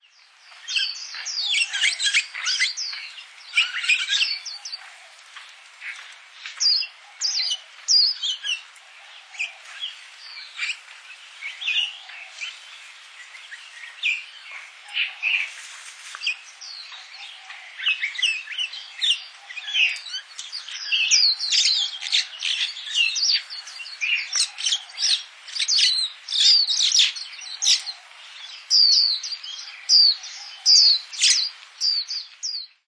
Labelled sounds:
Red-billed Starling (Spodiopsar sericeus)
- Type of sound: call
- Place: Mai Po Nature Reserve, New Territories, Hong Kong, China
- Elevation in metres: 0
- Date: 2013-12-28 17:00